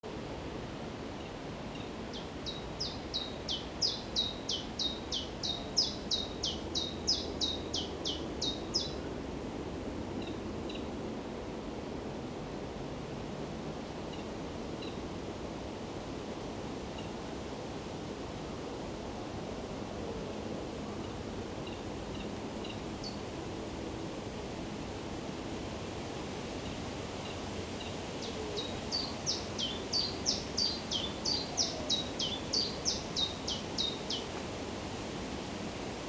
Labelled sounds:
Common Chiffchaff (Phylloscopus collybita)
- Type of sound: song
- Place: Botanicheskiy sad (near Cheboksary), Gorod Cheboksary, Chuvashia, Russian Federation
- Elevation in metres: 160
- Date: 2023-06-29 10:00